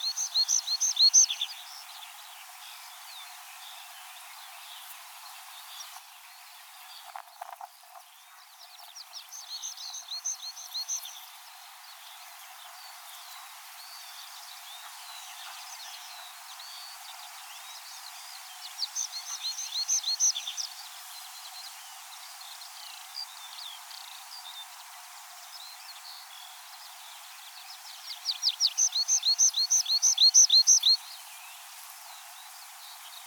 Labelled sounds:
Tree Pipit (Anthus trivialis)
- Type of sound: song